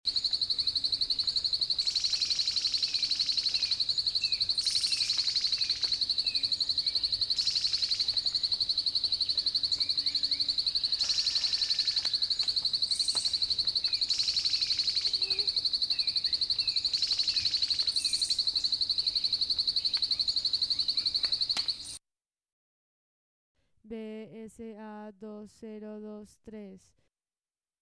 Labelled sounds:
Black-faced Antbird (Myrmoborus myotherinus)
- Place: PNN Chiribiquete, sararamano, Colombia
- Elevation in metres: 350
- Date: 2000-01-04